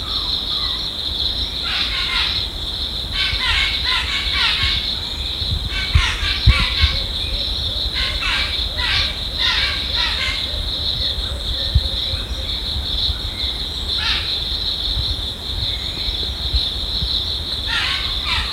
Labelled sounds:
Makira Honeyeater (Meliarchus sclateri)
- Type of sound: call